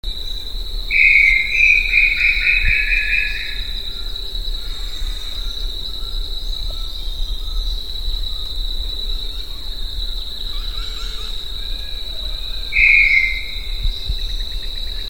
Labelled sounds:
Brown Tinamou (Crypturellus obsoletus)
- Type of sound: call
- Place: PROCOSARA, PN San Rafael, Paraguay
- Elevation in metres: 300
- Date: 2007-03-20
- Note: score for first call